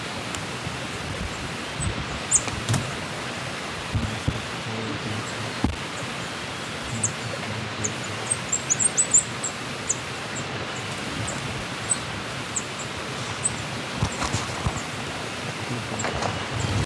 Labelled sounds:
Masked Flowerpiercer (Diglossa cyanea)
- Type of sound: song